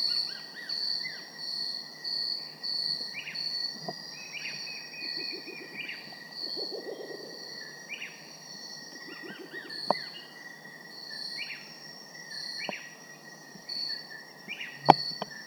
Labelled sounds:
Tawny-browed Owl (Pulsatrix koeniswaldiana)